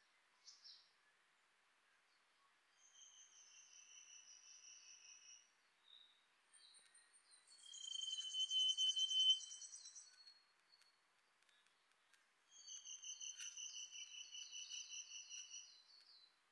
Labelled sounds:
Black-headed Sibia (Heterophasia desgodinsi)
- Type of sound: song